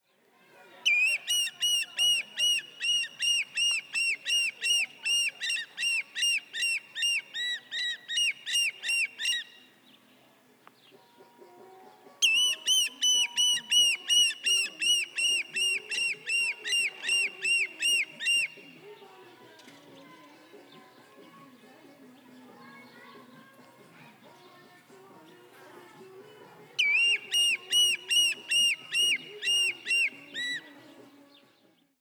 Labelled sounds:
Common Redshank (Tringa totanus)
- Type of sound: alarm call
- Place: Tiab, Hormozgan Province, Iran
- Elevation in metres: 10
- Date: 2019-12-04 09:45